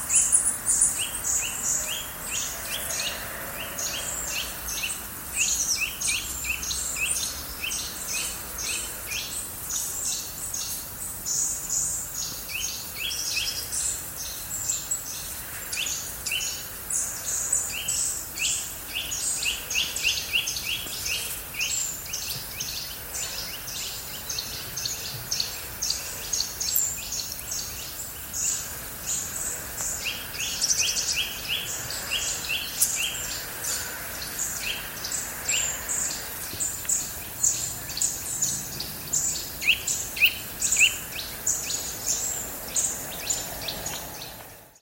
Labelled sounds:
Eurasian Nuthatch (Sitta europaea)